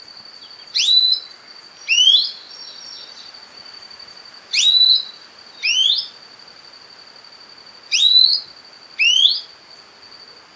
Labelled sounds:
Ochre-cheeked Spinetail (Synallaxis scutata)
- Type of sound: song
- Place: Goiânia, Goiás, Fazenda Lageado, Brazil
- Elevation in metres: 900
- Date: 2022-03-24 6:32